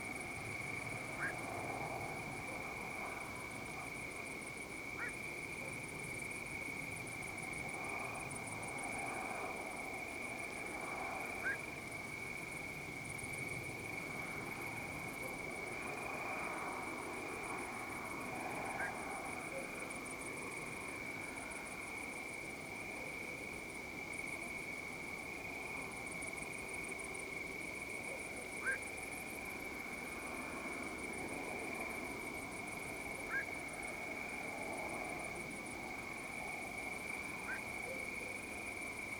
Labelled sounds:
Black-crowned Night Heron (Nycticorax nycticorax)
- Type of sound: nocturnal flight call
- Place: Beaumont Saint-Cyr, Vienne, Nouvelle-Aquitaine, France
- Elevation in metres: 130
- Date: 2019-08-15 23:30